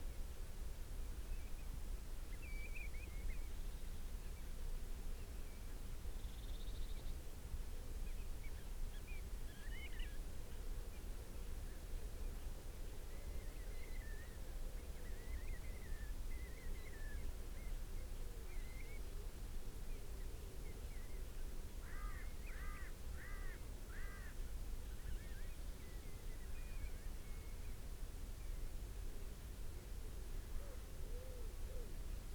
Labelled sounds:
European Golden Plover (Pluvialis apricaria)
- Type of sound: flight call
- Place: Ryedale District (near Helperthorpe), North Yorkshire, England, United Kingdom
- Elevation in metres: 80
- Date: 2011-09-04 07:11
- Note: Golden plover flight calls ... not filtered ... parabolic